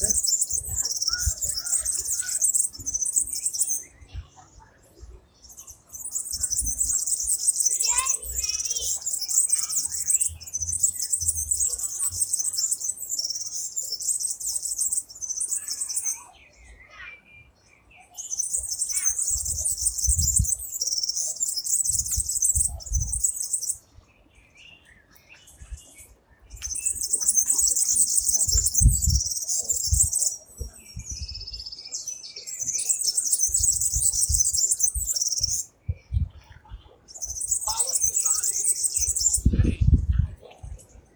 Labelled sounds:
European Serin (Serinus serinus)
- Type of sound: song